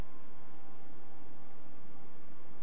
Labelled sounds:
Common Sandpiper (Actitis hypoleucos)
- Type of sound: nocturnal flight call
- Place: La Roche-sur-Yon, Vendée, Pays de la Loire, France
- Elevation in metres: 60
- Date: 2020-07-08 03:56
- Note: High Pass filter 220 Hz Pre-Amp 26 dB Gain : 16 dB